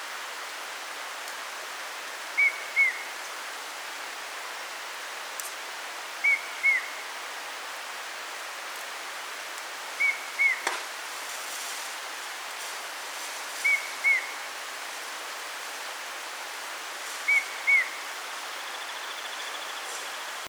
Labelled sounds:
Urubamba Antpitta (Grallaria occabambae)
- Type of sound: song